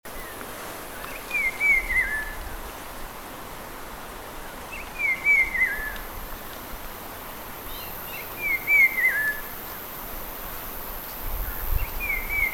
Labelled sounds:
Slate-colored Grosbeak (Saltator grossus)
- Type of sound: song
- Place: Brisas, Colombia
- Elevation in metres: 1400
- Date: 2021-04-09 16:30